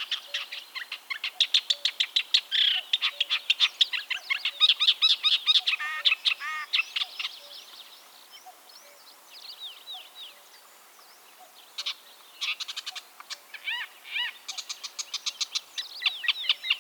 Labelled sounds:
Brown Shrike (Lanius cristatus)
- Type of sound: song
- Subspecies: cristatus
- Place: Mungunmorit, Töv (not exact location), Mongolia
- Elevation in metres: 1600
- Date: 2017-06-07 05:56